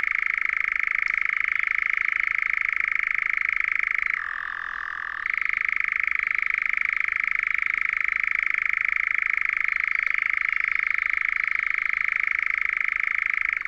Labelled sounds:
European Nightjar (Caprimulgus europaeus)
- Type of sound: song